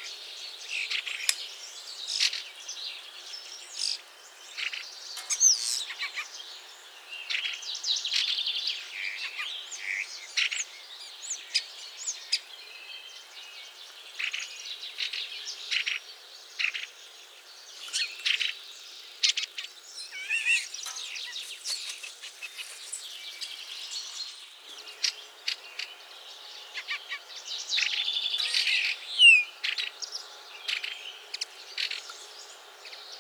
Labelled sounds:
Fieldfare (Turdus pilaris)